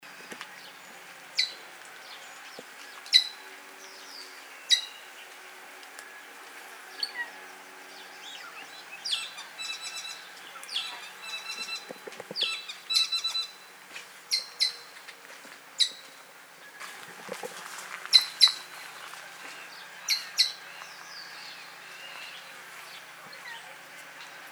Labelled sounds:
North Island Saddleback (Philesturnus rufusater)
- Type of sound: call
- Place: Tiritiri Matangi Island, New Zealand
- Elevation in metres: 60
- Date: 2015-11-25 14:00
- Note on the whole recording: Natural calls from one of two unseen birds low in cabbagetree growth with no canopy on south side of island